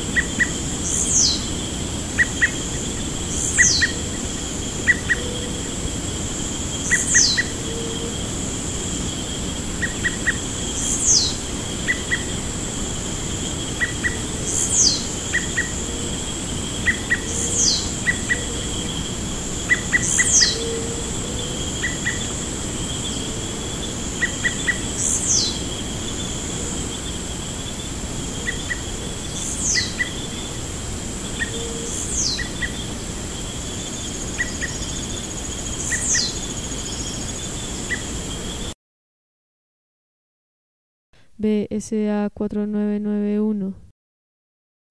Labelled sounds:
Northern White-fringed Antwren (Formicivora intermedia)